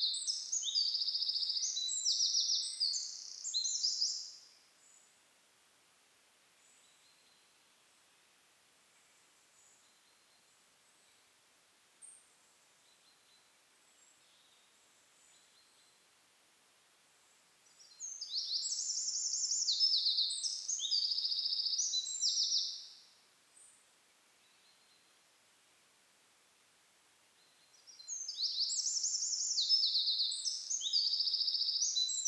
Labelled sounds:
Eurasian Wren (Troglodytes troglodytes)
- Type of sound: song